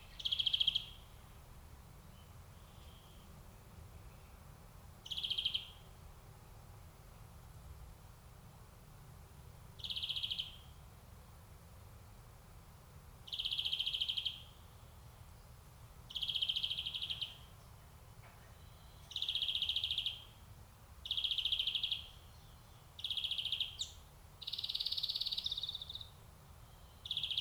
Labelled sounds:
European Greenfinch (Chloris chloris)
- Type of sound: song